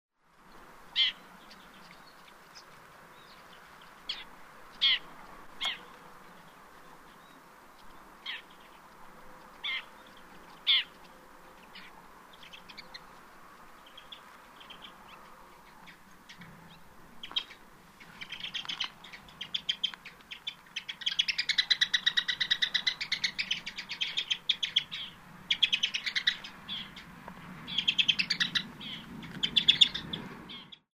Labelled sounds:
Red-tailed Shrike (Lanius phoenicuroides)
- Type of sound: call
- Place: Topar, Kazakhstan
- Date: 2023-05-25 12:00